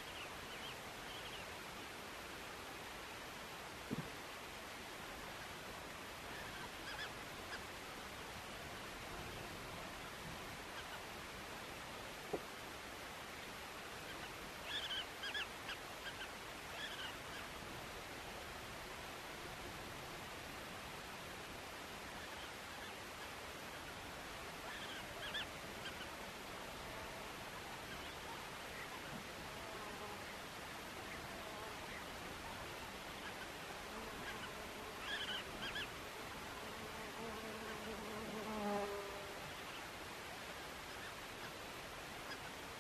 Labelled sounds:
Collared Pratincole (Glareola pratincola)